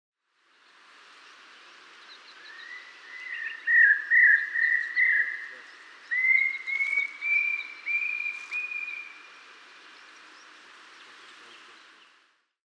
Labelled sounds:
Large Hawk-Cuckoo (Hierococcyx sparverioides)
- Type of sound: call
- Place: Shilong - Cherrapunjee rd, Meghalaya, India
- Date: 2018-03-26 17:00
- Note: Long call. (Either this species or Common Hawk Cuckoo.)